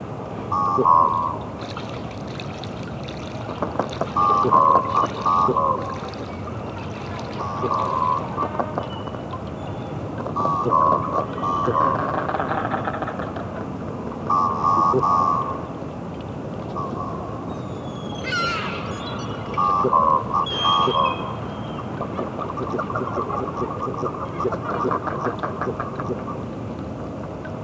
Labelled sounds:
Common Merganser (Mergus merganser)
- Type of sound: call
- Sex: male
- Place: Great Britain (near Beningbrough), North Yorkshire, England, United Kingdom
- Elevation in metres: 10
- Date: 2021-12-12 05:30
- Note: male courtship call 'pa-poor' at winter roost; unmodified recording